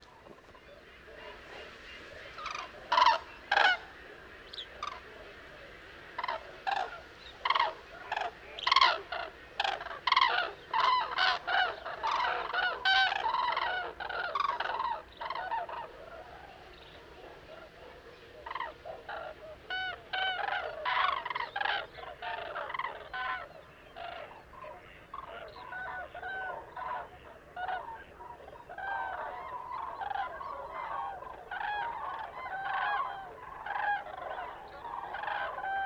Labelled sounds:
Common Crane (Grus grus)
- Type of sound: call, flight call
- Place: Tierra de Campos (near Otero de Sariegos), Zamora, Castilla y León, Spain
- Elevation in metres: 700
- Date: 2023-12-15 18:30
- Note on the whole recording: Flock of cranes arriving at the roost